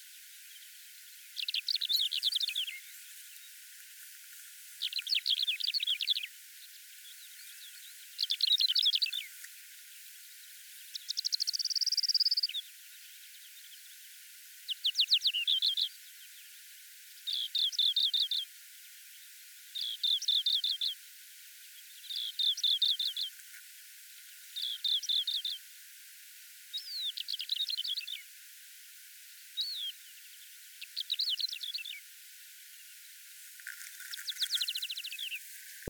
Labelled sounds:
Greater Short-toed Lark (Calandrella brachydactyla)
- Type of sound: song